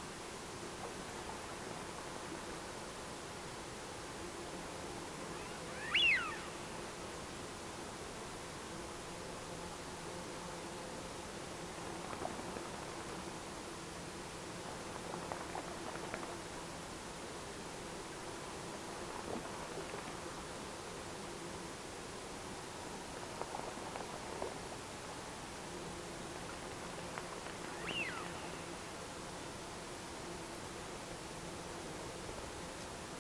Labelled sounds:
Eurasian Wigeon (Mareca penelope)